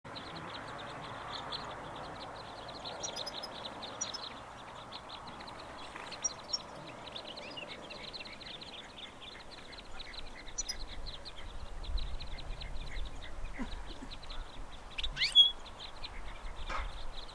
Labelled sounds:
European Goldfinch (Carduelis carduelis)
- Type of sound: call, flight call, song
- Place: refugio de la serpiente, estepa, Sevilla, Andalucía, Spain
- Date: 2015-01-10